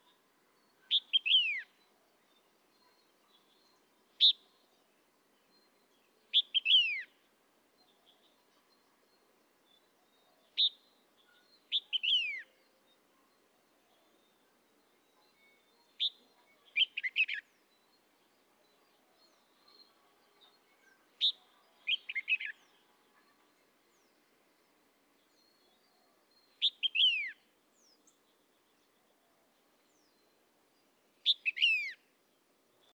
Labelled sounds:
Red-whiskered Bulbul (Pycnonotus jocosus)